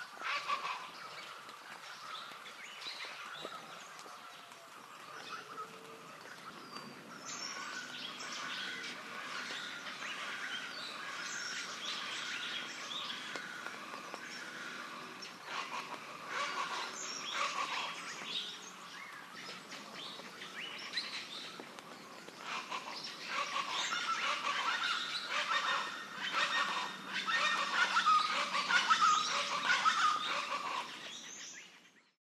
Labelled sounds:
Plain Chachalaca (Ortalis vetula)
- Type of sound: call